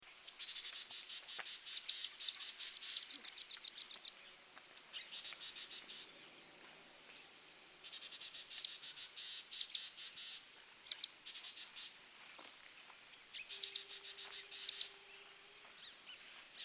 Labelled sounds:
Velvet-fronted Nuthatch (Sitta frontalis)
- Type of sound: call
- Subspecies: frontalis
- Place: Melghat Tiger Reserve, Maharashtra, India
- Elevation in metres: 650
- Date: 2016-01-28 17:48